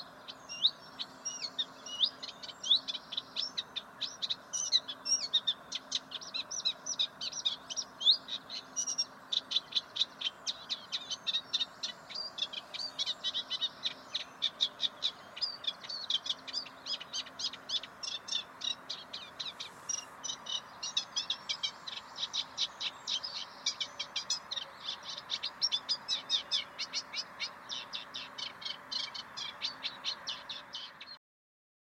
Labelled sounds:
Marsh Warbler (Acrocephalus palustris)
- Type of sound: song